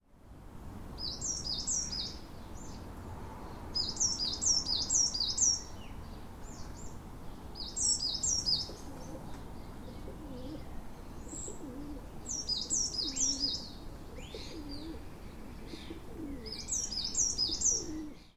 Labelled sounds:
Coal Tit (Periparus ater)
- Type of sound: call
- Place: Bangor, North Down, Northern Ireland, United Kingdom
- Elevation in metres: 30
- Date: 2014-06-01 08:00
- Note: Coal Tit vocals are generally a binary affair (meaning two syllables) and the various utterances appear to function as a territorial catch-all. Despite the rudimentary nature of the sound, it amounts to 'song' (although because the broadcasts are used during a significant amount of the year). The bursts of notes can be heard from early January into spring (I presume from birds intent on breeding) and then again from late spring onwards, when I feel that juveniles are developing the same vocabulary. There is no gap in the song period. Mid-summer vocals could be from adults at the end of their territorial outpourings or from youngsters keen to use their voice for the first time. Coal Tit's simple voice does, however, conceal a secret tendency. Possibly it is not a tendency but a regular habit. The binary couplets are broadcast but each element can be reversed. For example, chu-wee can become wee-chu. It is not unusual for a singer to deliver several identical verses over several song bursts but then to reverse the pattern. The switch may be for only one verse, or may be kept over several verses. At times, the switch is easy to detect. At other times it is very difficult to distinguish. In this recording there are five verses. On first listening, they all sound identical. However, the fourth verse 0:12 is subtly different from the other four verses. In the first three (and final fifth) the couplet's change in pitch is the same. In the fourth verse the 'pitch direction' is reversed. When I first listened to the recording - and knowing from other clear-cut examples than Coal Tits like to switch around the couplet - I struggled to spot the difference. But something was 'out' in the fourth verse. Because I use Audacity (free and amazing) to listen to bird sounds, I played the five verses at slow speed. When I did that, the 'mirror reverse' employed in delivering the fourth verse was quite easy to distinguish